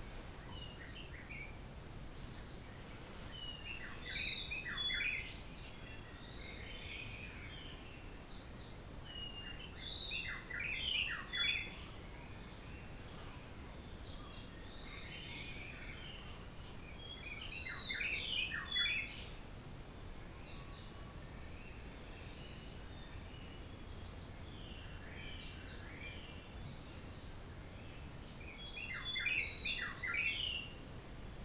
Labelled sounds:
White-browed Robin-Chat (Cossypha heuglini)
- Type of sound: song